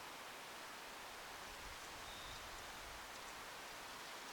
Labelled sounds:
Water Rail (Rallus aquaticus)
- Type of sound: nocturnal flight call
- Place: Great Britain (near Wallington), Greater London, England, United Kingdom
- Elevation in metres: 80
- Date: 2020-07-23 22:18
- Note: Modified using High Pass Filter due to nearby traffic. Recorded 3km from nearest breeding site, using Tascam DR-05x recorder and Depusheng shotgun mic